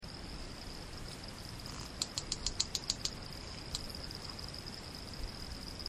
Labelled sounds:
Wren-like Rushbird (Phleocryptes melanops)
- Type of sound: call
- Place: Trilha do Talha-Mar, PARNA Lagoa do Peixe, Tavares, Rio Grande do Sul, Brazil
- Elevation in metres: 0
- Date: 2011-09-21 15:00
- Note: In bulrush patch in depression near dunes